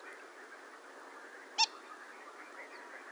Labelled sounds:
Common Moorhen (Gallinula chloropus)
- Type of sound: call
- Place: Arrondissement de Caen (near Saint-Pierre-du-Jonquet), Calvados, Normandy, France
- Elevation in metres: 0
- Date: 2024-04-08 03:48